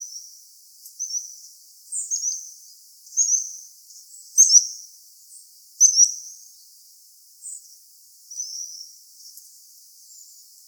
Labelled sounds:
Common Sandpiper (Actitis hypoleucos)
- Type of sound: flight call
- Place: Augsburg, Siebentischwald, naer Lech km:49, 8, Germany
- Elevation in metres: 500
- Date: 2013-08-24 08:30
- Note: in mixed forest - by an open area by a backwater -- flightcall